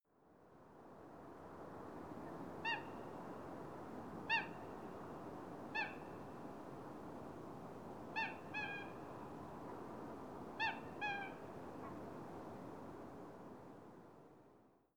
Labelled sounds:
Eurasian Coot (Fulica atra)
- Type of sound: flight call
- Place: Arnhem, Arnhem, Gelderland, Netherlands
- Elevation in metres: 10
- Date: 2018-03-06 00:58